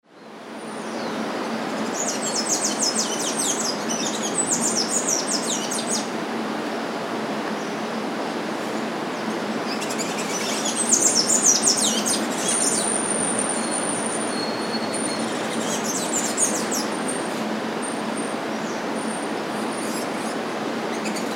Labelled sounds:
Palm Tanager (Thraupis palmarum)
- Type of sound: song
- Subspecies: violilavata
- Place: Maldonado, Carchi, Ecuador
- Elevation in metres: 1900
- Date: 2014-08-21 10:00